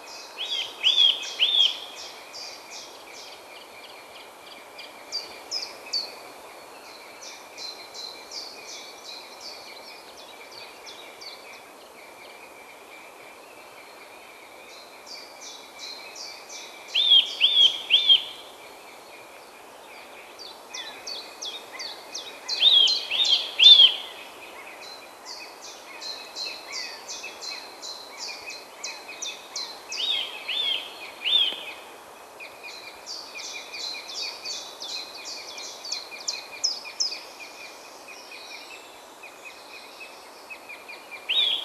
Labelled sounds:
Eurasian Nuthatch (Sitta europaea)
- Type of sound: song